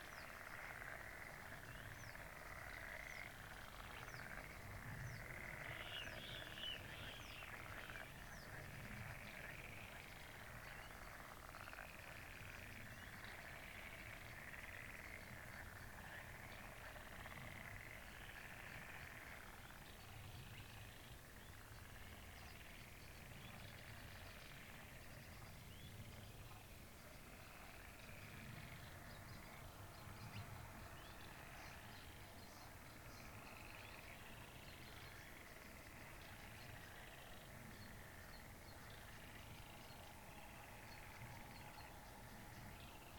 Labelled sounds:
Baillon's Crake (Zapornia pusilla)
- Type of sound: song